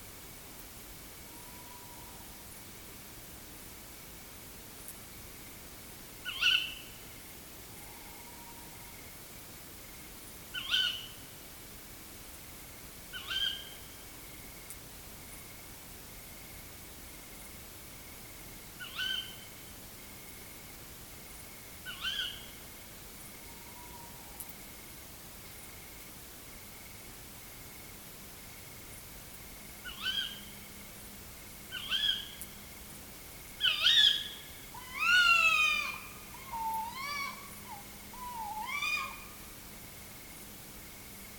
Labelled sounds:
Tawny Owl (Strix aluco)
- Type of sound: call